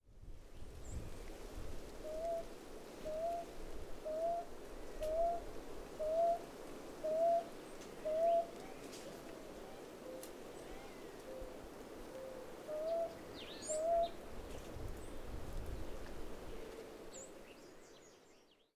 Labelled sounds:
Common Ground Dove (Columbina passerina)
- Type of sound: call, song
- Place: North Eleuthera, Bahamas
- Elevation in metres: 0
- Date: 2010-04-05 12:00